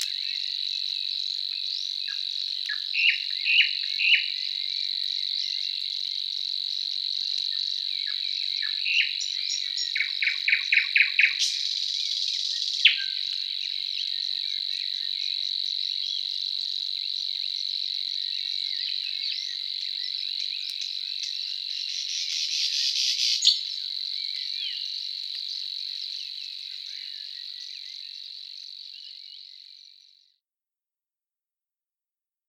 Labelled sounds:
Savi's Warbler (Locustella luscinioides)
- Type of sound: song